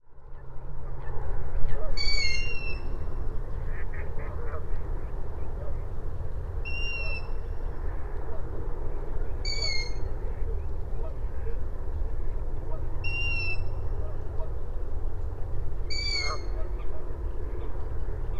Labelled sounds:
Long-eared Owl (Asio otus)
- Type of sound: begging call
- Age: juvenile
- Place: Centurion's set aside, Brading, Isle of Wight, England, United Kingdom
- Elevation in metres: 10
- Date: 2022-05-27 22:30